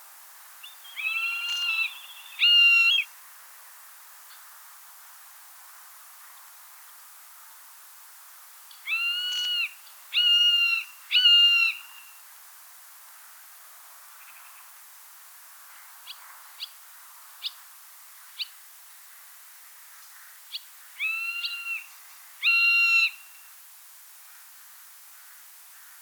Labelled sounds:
Common Buzzard (Buteo buteo)
- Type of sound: call